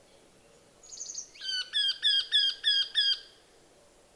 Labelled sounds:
Eurasian Wryneck (Jynx torquilla)
- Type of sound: song
- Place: Alt Camp (near Querol), Tarragona, Cataluña, Spain
- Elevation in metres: 500
- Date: 2023-03-23 08:30